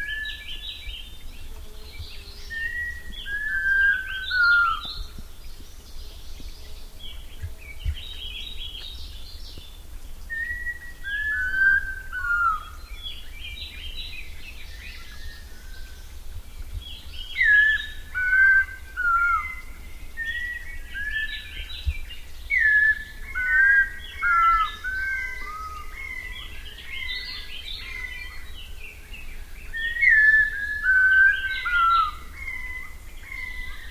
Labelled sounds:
Spotted Laughingthrush (Ianthocincla ocellata)
- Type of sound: song
- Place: Hunan province, Ba Da Gong Shan, China
- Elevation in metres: 1500
- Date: 2010-06-04